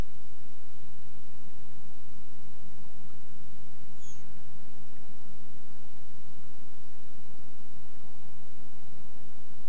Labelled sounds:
Redwing (Turdus iliacus)
- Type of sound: nocturnal flight call
- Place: Ballyvoge, Cork, County Cork, Ireland
- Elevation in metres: 50
- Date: 2021-11-02 04:00